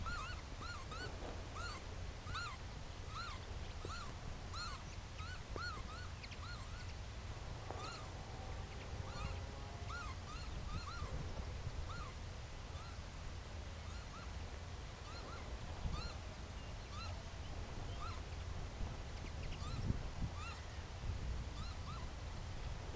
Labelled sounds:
Northern Lapwing (Vanellus vanellus)
- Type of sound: alarm call, call
- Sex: female
- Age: adult
- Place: Arrondissement d'Abbeville (near Woignarue), Somme, Hauts-de-France, France
- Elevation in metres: 0
- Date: 2021-04-27 11:00
- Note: Female Lapwing call her chicks to hide from danger